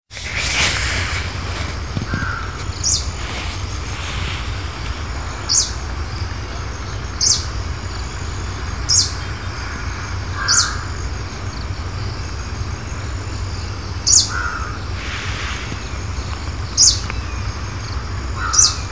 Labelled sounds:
Greenish Warbler (Phylloscopus trochiloides)
- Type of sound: aberrant
- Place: Harduaganj, Aligarh, Uttar Pradesh, India
- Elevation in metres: 180
- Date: 2020-10-30 10:30